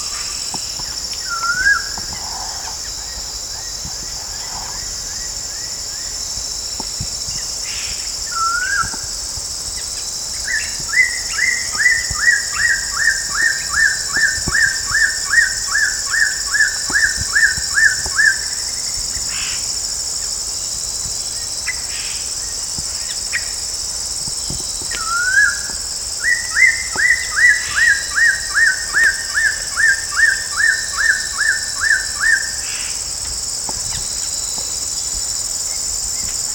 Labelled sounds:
Chestnut-hooded Laughingthrush (Pterorhinus treacheri)
- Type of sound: song
- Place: Kinabalu Park Hotel, Kinabalu Park, Ranau, Sabah, Malaysia
- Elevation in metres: 1600
- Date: 2017-10-07 09:00